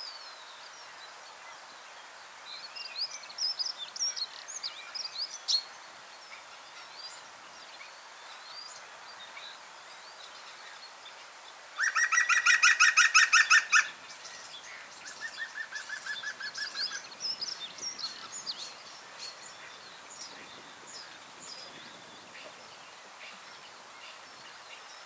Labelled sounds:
European Green Woodpecker (Picus viridis)
- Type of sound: song